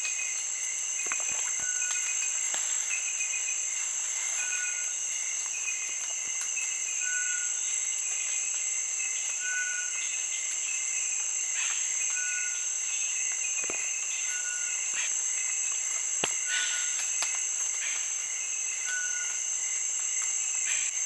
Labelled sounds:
White-tailed Alethe (Alethe diademata)
- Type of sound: song